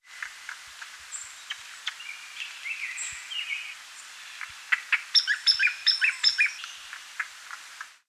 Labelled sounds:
Groove-billed Ani (Crotophaga sulcirostris)
- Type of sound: ID certainty 100%. (Archiv. tape 527 side A track 142 seq. A)